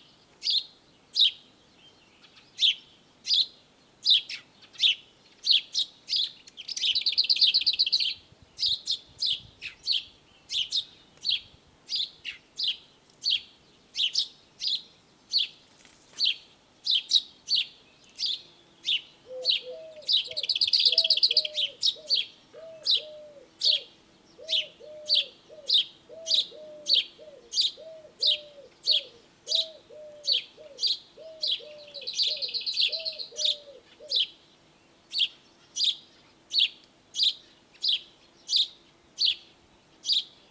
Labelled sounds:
House Sparrow (Passer domesticus)
- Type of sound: call